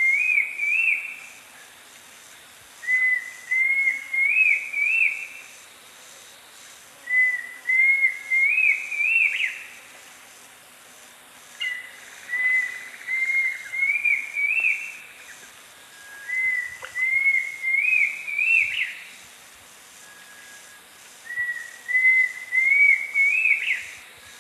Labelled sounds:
Cinnamon Attila (Attila cinnamomeus)